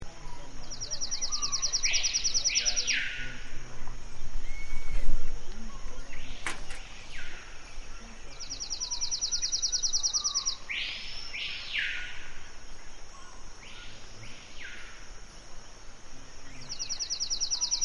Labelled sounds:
Tooth-billed Wren (Odontorchilus cinereus)
- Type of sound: song
- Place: Cristalino Jungle Lodge, MT, Brazil
- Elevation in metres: 260
- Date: 2011-11-02 07:23
- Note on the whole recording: Natural song from bird recorded from the high platform of the 50m tower. Bird was probably about 10m away